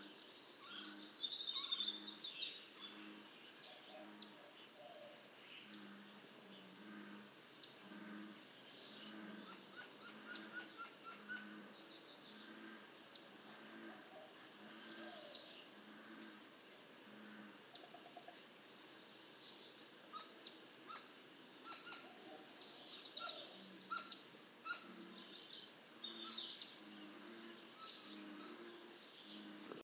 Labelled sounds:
Gila Woodpecker (Melanerpes uropygialis)